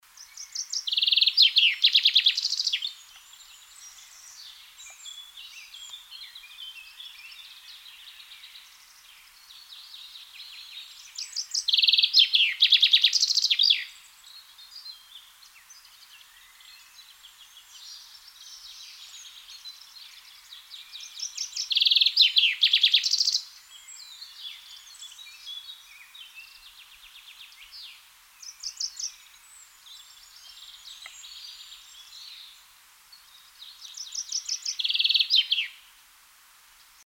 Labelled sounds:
Common Chaffinch (Fringilla coelebs)
- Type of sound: song
- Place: Haunstetter Wald, Schwaben, Bayern, Germany
- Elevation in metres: 500
- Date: 2017-04-24 19:30